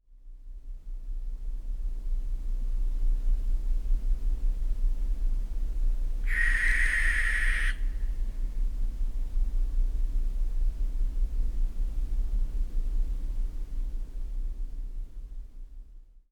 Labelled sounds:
Western Barn Owl (Tyto alba)
- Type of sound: song
- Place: Bodegraven, Bodegraven-Reeuwijk, Zuid-Holland, Netherlands
- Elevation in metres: 0
- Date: 2023-06-16 3:33
- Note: Recorded during nocturnal migration recording at a holiday home